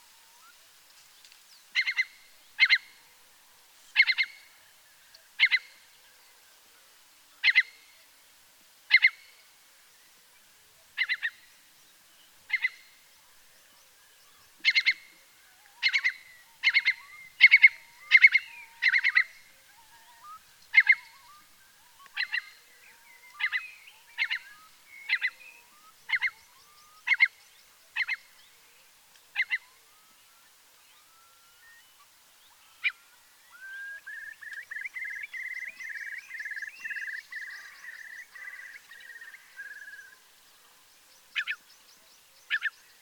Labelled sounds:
Eurasian Curlew (Numenius arquata)
- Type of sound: alarm call, flight call, song
- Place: Montmartin-en-Graignes, Manche, Normandie, France
- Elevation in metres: 0
- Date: 2019-04-25 22:00